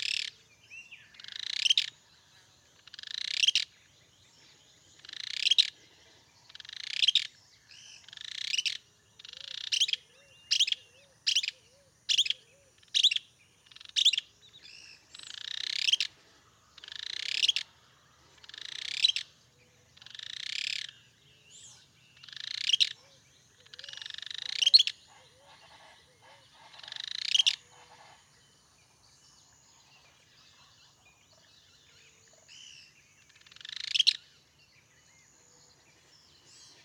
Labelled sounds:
Tawny-crowned Pygmy Tyrant (Euscarthmus meloryphus)
- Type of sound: song